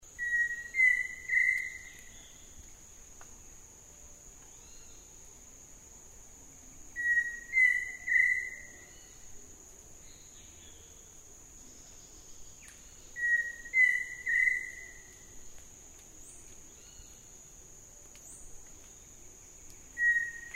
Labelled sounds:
Pheasant Cuckoo (Dromococcyx phasianellus)
- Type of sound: song
- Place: San José Del Guaviare, Guaviare, Playa Güio., Colombia
- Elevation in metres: 200
- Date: 2017-06-22 08:50